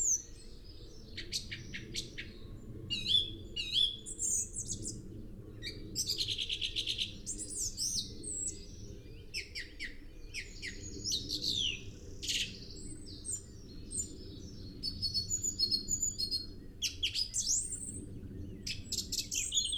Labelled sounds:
Song Thrush (Turdus philomelos)
- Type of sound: song